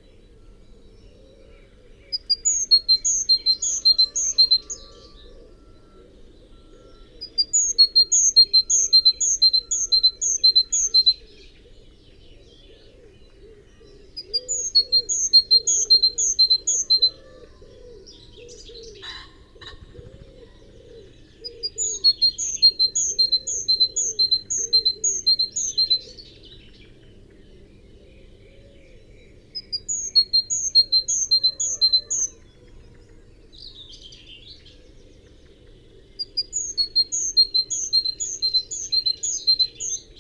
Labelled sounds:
Great Tit (Parus major)